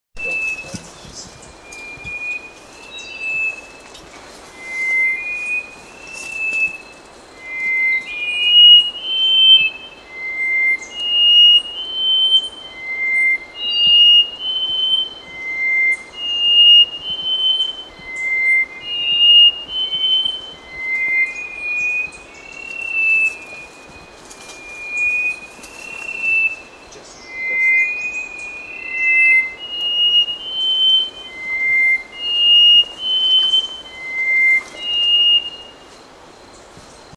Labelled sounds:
Chestnut-breasted Wren (Cyphorhinus thoracicus)
- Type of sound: song
- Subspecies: dichrous
- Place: Otun Quimbaya Reserve, Colombia
- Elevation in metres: 1800
- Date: 2011-11-11